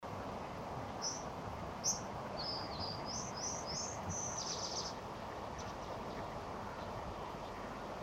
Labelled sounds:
Brown Dipper (Cinclus pallasii)
- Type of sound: call, song
- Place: Chaafi, Nainital, Uttarakhand, India
- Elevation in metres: 1300
- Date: 2017-11-25 08:11